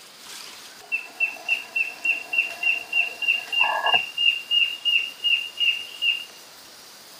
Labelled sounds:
Blue-necked Jacamar (Galbula cyanicollis)
- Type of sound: song
- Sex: female, male
- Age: adult
- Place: Sinop, Cascalheiras - Mato Grosso, Brazil
- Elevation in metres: 340
- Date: 2022-09-19 11:49
- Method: in the hand